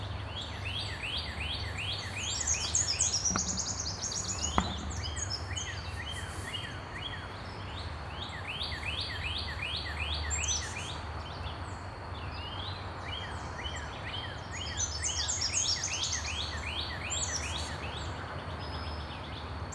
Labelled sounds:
Nashville Warbler (Leiothlypis ruficapilla)
- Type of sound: song
- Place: 10 (near Shreveport), Bossier Parish, Louisiana, United States
- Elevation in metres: 50
- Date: 2014-04-20 08:55
- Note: Fol XC216921